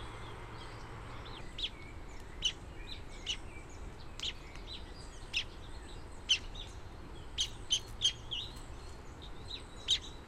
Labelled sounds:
Ferruginous Antbird (Drymophila ferruginea)